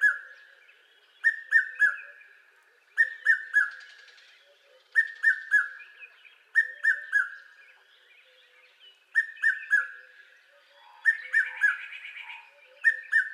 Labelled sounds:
Red-chested Cuckoo (Cuculus solitarius)
- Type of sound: song